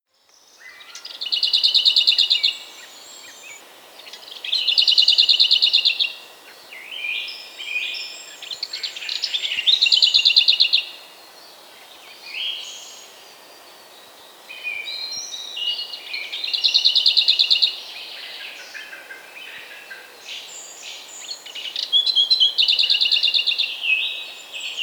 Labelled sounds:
Lesser Whitethroat (Curruca curruca)
- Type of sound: song
- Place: Ängesböleberget, Sipoonkorpi, Sipoo, Uusimaa, Finland
- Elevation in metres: 30
- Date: 2020-06-08 07:30